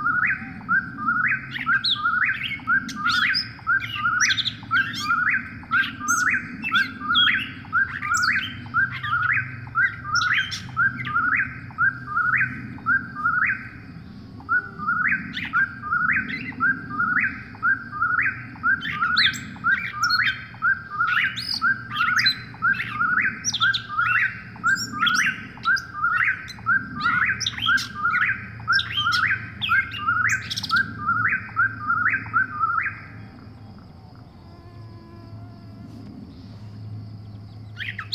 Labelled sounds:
Eastern Whip-poor-will (Antrostomus vociferus)